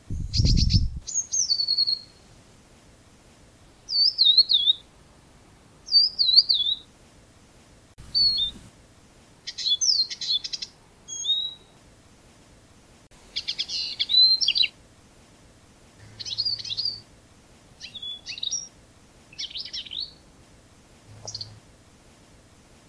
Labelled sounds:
Blyth's Reed Warbler (Acrocephalus dumetorum)